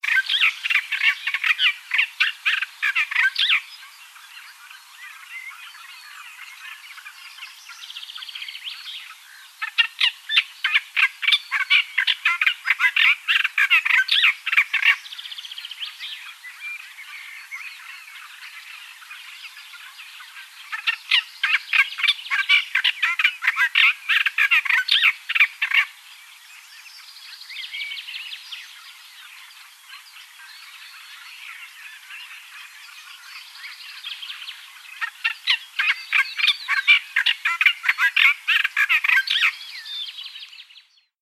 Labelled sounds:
Olive-tree Warbler (Hippolais olivetorum)
- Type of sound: song
- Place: Lesbos Prefecture, North Aegean, Egeo, Greece
- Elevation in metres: 20
- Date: 2014-04-26 07:00